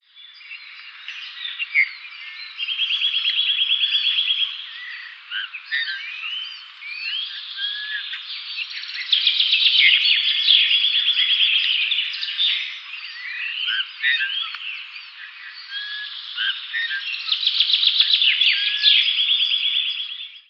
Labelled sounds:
Eurasian Bullfinch (Pyrrhula pyrrhula)
- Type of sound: song
- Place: Riesewohld, Dithmarschen, Schleswig-Holstein, Germany
- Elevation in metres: 45
- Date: 2012-03-23
- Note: in mixed forest. The very faint song was trapped, therefore the insufficient sound qualtiy